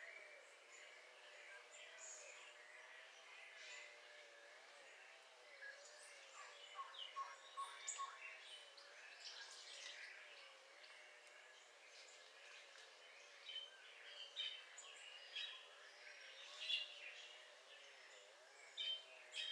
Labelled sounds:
Brown-backed Solitaire (Myadestes occidentalis)
- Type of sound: song